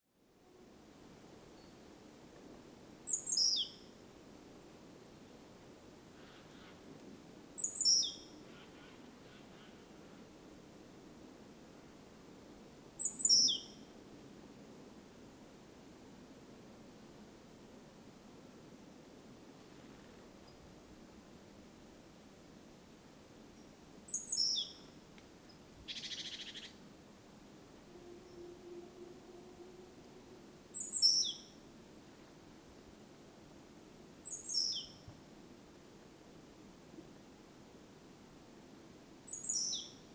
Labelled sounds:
Great Tit (Parus major)
- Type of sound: call
- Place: Gmina Wyry (near Wyry), Powiat mikołowski, Śląskie, Poland
- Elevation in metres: 260
- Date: 2020-09-03 09:50
- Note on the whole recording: Mixed forest, MKE 600, ZOOM H5